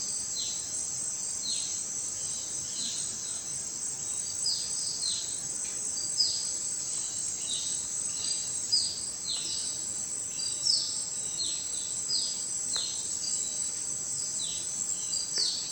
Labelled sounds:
Dot-winged Antwren (Microrhopias quixensis)
- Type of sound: song